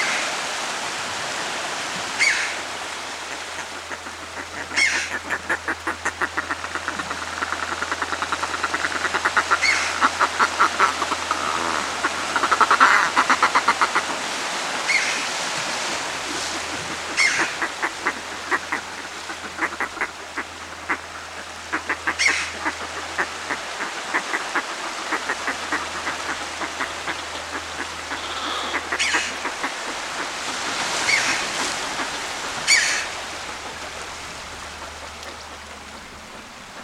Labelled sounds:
Northern Fulmar (Fulmarus glacialis)